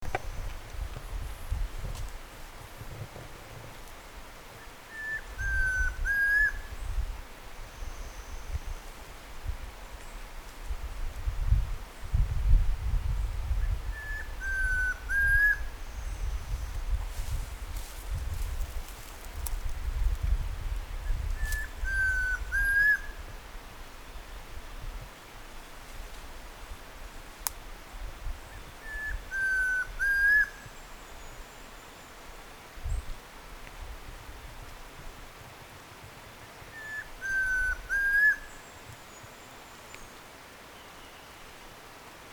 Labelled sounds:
Chestnut-crowned Antpitta (Grallaria ruficapilla)
- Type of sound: song
- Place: San Sebastián de La Castellana, municipio El Retiro, departamento de Antioquia, Colombia
- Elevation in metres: 2800
- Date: 2014-11-16 08:53